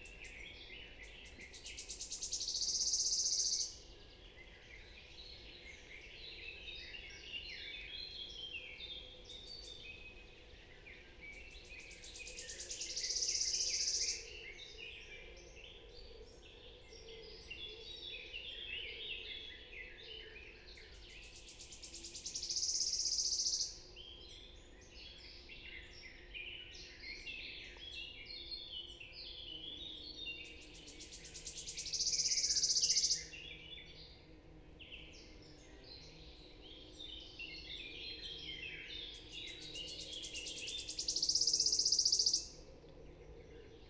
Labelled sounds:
Wood Warbler (Phylloscopus sibilatrix)
- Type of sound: song